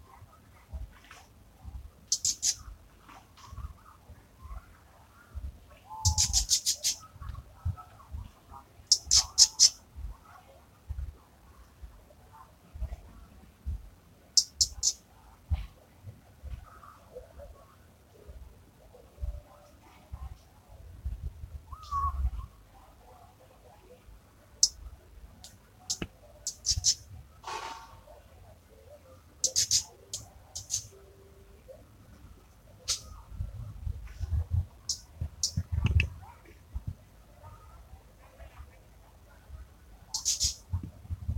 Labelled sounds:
Tickell's Blue Flycatcher (Cyornis tickelliae)
- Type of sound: call